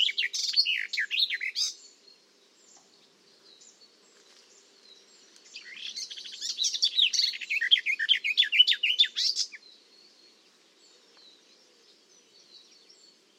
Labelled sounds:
Garden Warbler (Sylvia borin)